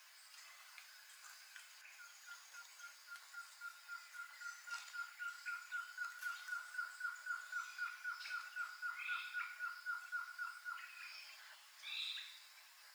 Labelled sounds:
Blue-crowned Trogon (Trogon curucui)
- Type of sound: song
- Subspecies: peruvianus
- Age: adult
- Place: Sadiri Lodge, Bolivia
- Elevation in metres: 900
- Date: 2023-11-03 08:36
- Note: not seen; inside intact hill forest